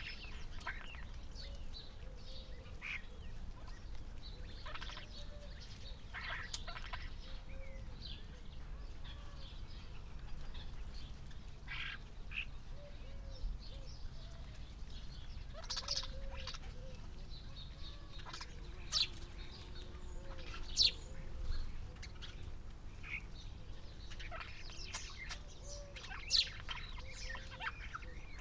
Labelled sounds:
Common Starling (Sturnus vulgaris)